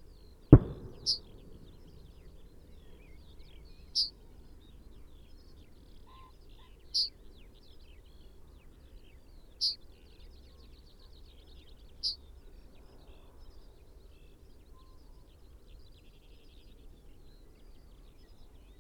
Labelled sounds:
Yellowhammer (Emberiza citrinella)
- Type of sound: call